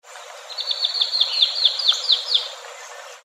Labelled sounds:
Black-throated Antbird (Myrmophylax atrothorax)
- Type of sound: song
- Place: Buena Vista (near Saguayo), Ichilo, Departamento de Santa Cruz, Bolivia
- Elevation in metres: 320
- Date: 2020-02-19 07:00